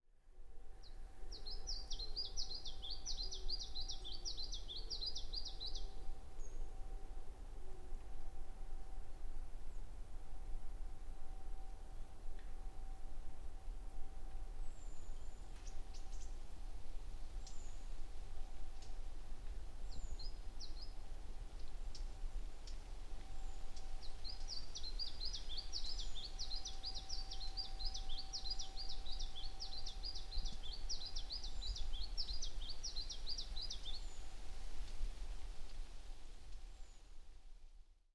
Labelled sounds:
Common Chiffchaff (Phylloscopus collybita)
- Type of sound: song
- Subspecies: tristis
- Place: Shchuchinskiy, Burabay District, Akmola Province, Kazakhstan
- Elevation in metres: 400
- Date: 2022-07-10 06:30